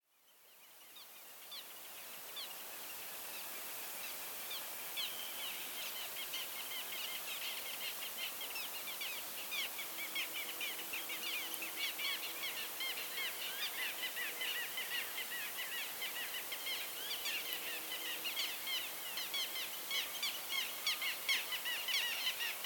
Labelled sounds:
Little Gull (Hydrocoloeus minutus)
- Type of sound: call, flight call
- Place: Robertsfors Ö, Robertsfors Municipality, Västerbottens län, Sweden
- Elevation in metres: 0
- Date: 2021-07-02 22:30